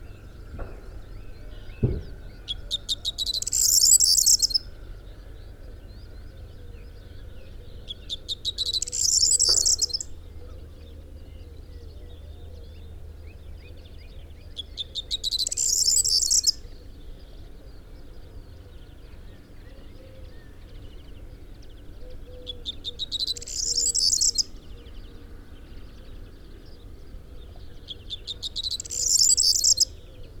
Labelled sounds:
Corn Bunting (Emberiza calandra)
- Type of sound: song